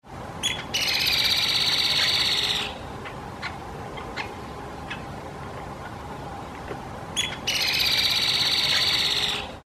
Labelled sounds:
Striped Woodpecker (Veniliornis lignarius)
- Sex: male
- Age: adult
- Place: PD1309-Luis Valenzuela / Esq. Arturo Gordon (near Macul), Santiago, Región Metropolitana, Chile
- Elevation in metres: 550
- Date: 2019-08-01 12:00